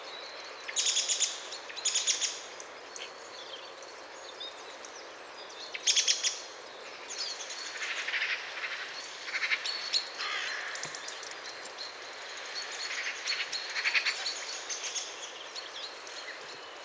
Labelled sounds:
Song Thrush (Turdus philomelos)
- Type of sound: "tiouk", alarm call, chuckles
- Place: Gif-sur-Yvette, Essonne, Île-de-France, France
- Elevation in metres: 70
- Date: 2020-12-12 08:00